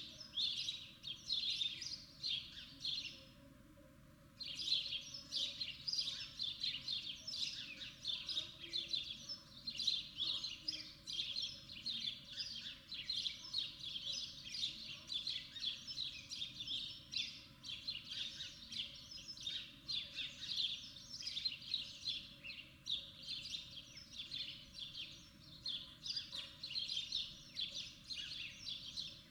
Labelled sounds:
House Sparrow (Passer domesticus)